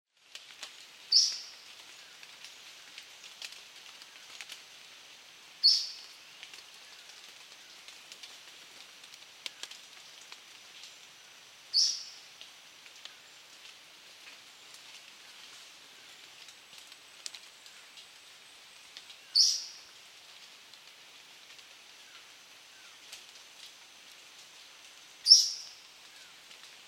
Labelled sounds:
Plain-brown Woodcreeper (Dendrocincla fuliginosa)
- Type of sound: call
- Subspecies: ridgwayi
- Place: Pipeline Road, Colon, Panama
- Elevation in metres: 100
- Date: 2010-12-26 11:00
- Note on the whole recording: 2 individuals present; this call was part of an interaction between them